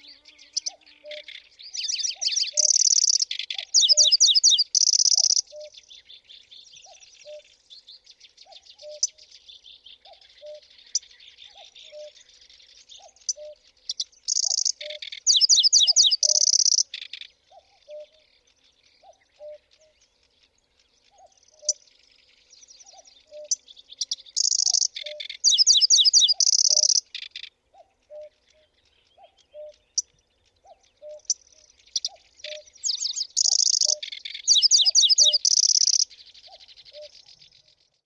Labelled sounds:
Pallas's Grasshopper Warbler (Helopsaltes certhiola)
- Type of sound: song